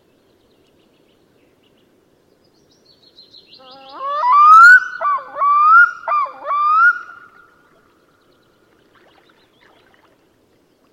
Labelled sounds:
Black-throated Loon (Gavia arctica)